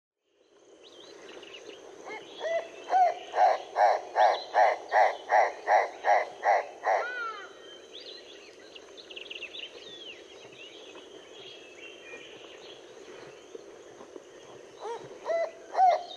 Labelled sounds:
Livingstone's Turaco (Tauraco livingstonii)
- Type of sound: song
- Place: St Lucia area, Kwazulu-Natal, South Africa
- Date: 2014-11-01 17:00